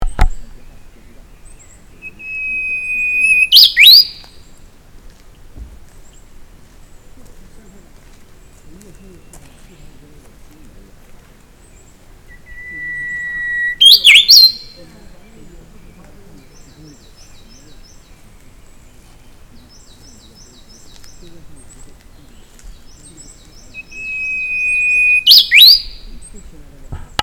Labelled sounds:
Brown-flanked Bush Warbler (Horornis fortipes)
- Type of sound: song
- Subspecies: davidianus
- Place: Dongzhai - Linsghan Temple Road, China
- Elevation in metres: 300
- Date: 2014-06-17 06:30